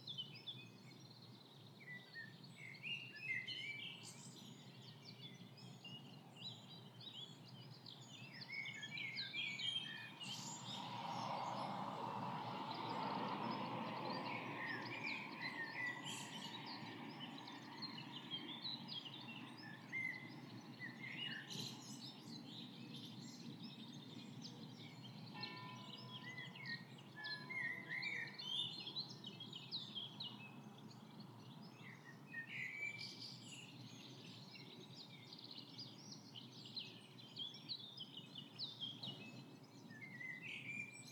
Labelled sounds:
Common Blackbird (Turdus merula)
- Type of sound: song